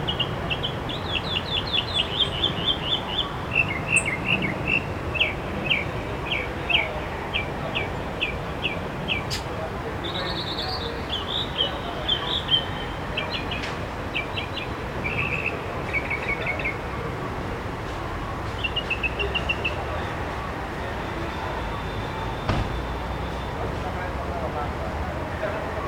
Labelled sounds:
Northern Mockingbird (Mimus polyglottos)
- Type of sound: song